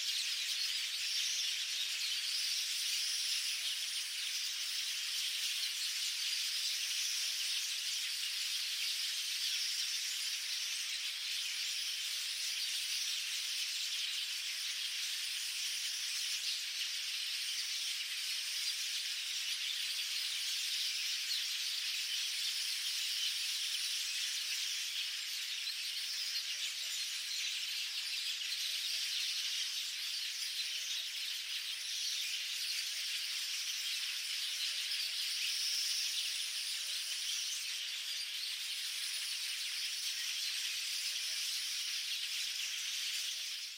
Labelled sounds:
Village Weaver (Ploceus cucullatus)
- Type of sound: call